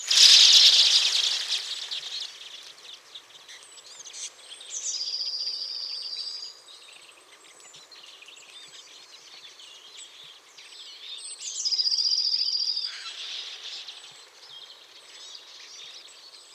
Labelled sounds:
Lesser Redpoll (Acanthis cabaret)
- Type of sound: call, flight call, huge flock taking off
- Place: Arbonne-la-Forêt, Seine-et-Marne, Île-de-France, France
- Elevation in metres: 80
- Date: 2021-01-31 08:00